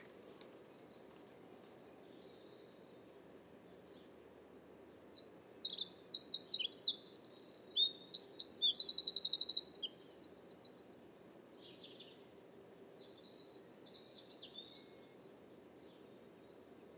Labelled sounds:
Eurasian Wren (Troglodytes troglodytes)
- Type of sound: song